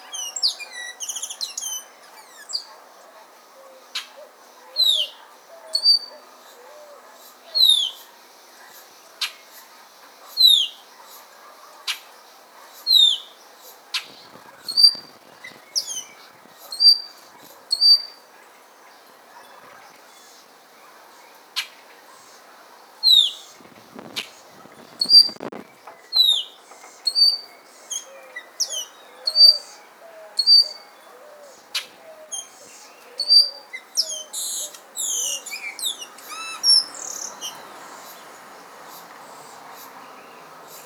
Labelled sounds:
Greyish Baywing (Agelaioides badius)